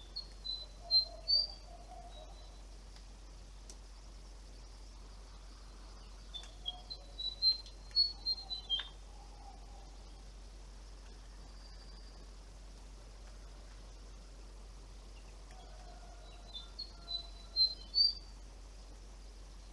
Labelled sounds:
White-throated Fantail (Rhipidura albicollis)
- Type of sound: song